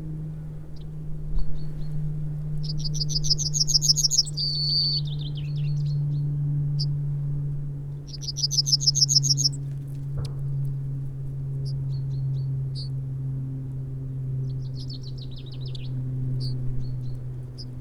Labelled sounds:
Yellowhammer (Emberiza citrinella)